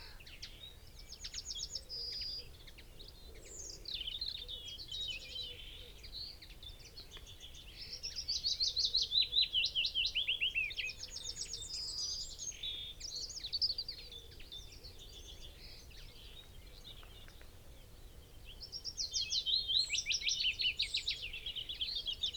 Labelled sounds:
Willow Warbler (Phylloscopus trochilus)
- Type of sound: song